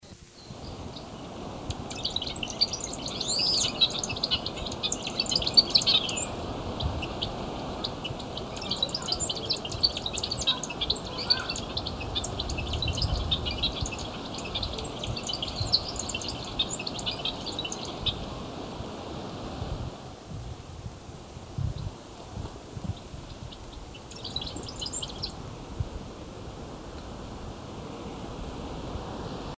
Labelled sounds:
Golden-rumped Euphonia (Chlorophonia cyanocephala)
- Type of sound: song
- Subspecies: pelzelni
- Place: Imbabura: Hda La Florida, Ecuador
- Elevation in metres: 1850
- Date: 2002-09-08 14:20